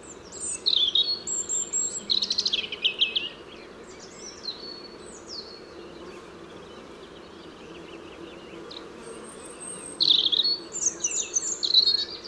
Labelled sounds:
European Robin (Erithacus rubecula)
- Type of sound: song